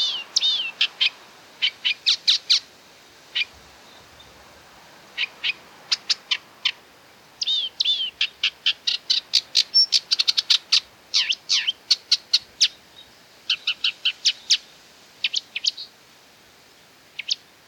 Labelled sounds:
African Reed Warbler (Acrocephalus baeticatus)